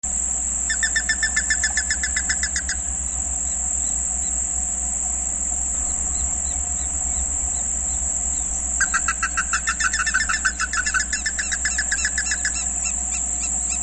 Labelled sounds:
Plumbeous Ibis (Theristicus caerulescens)
- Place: Estância Santa Maria - Jaguarão, Rio Grande do Sul, Brazil
- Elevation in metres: 26
- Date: 2006-03-21 09:25